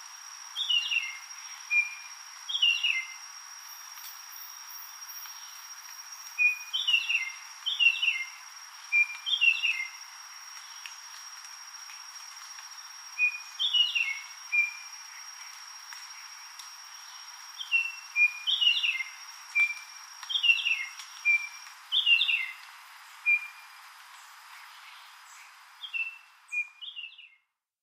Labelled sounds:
Red-crowned Ant Tanager (Habia rubica)
- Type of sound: song